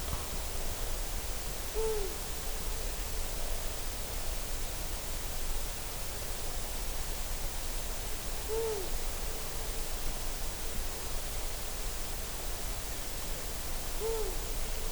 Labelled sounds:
Long-eared Owl (Asio otus)